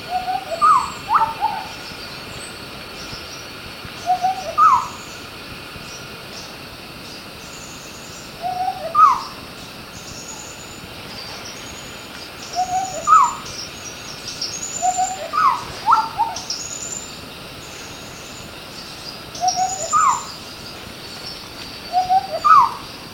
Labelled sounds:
Large Scimitar Babbler (Erythrogenys hypoleucos)
- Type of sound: song